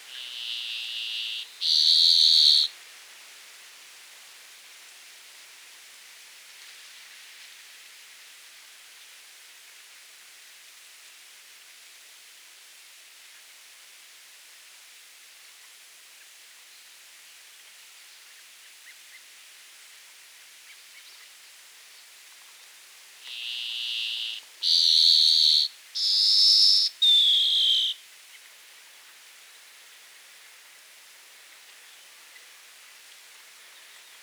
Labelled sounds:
Plain-colored Seedeater (Catamenia inornata)
- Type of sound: song